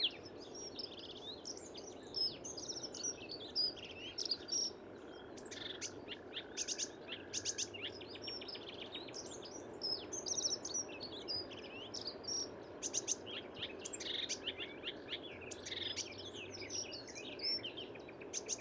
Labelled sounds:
Blyth's Reed Warbler (Acrocephalus dumetorum)
- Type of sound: song